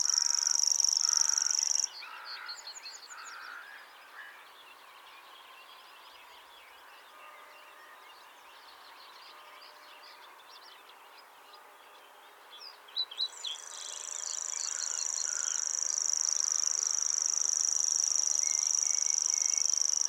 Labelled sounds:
Common Grasshopper Warbler (Locustella naevia)
- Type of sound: song